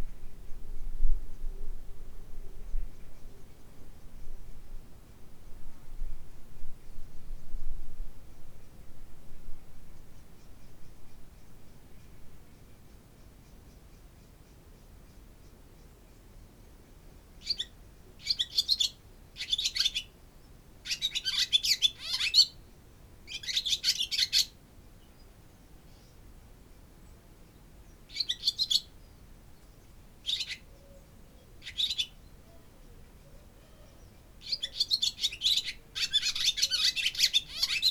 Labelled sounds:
Barn Swallow (Hirundo rustica)
- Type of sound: call